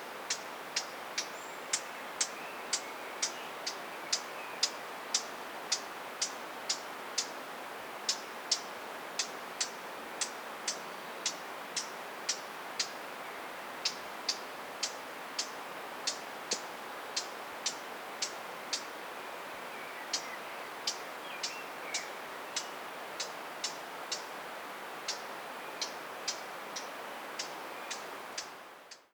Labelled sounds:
Eurasian Blackcap (Sylvia atricapilla)
- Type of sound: call